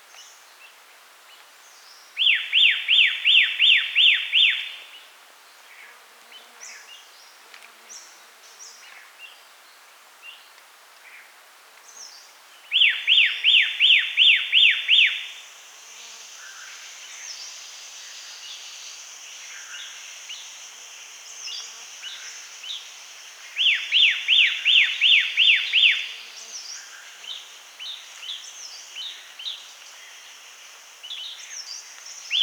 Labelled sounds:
Himalayan Cutia (Cutia nipalensis)
- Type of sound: song